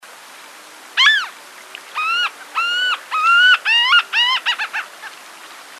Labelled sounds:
Franklin's Gull (Leucophaeus pipixcan)
- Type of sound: call
- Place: Puerto Montt city, Llanquihue, Los Lagos, Chile
- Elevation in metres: 2
- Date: 2020-02-24 20:40